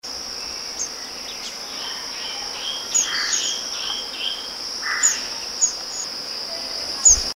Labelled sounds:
Black-crowned Waxbill (Estrilda nonnula)
- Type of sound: call
- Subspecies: nonnula
- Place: Mount Kupe, Nature Trail, Nyasoso, Cameroon
- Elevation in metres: 1100
- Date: 2012-03-31
- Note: Several birds moving through grass and agricultural brush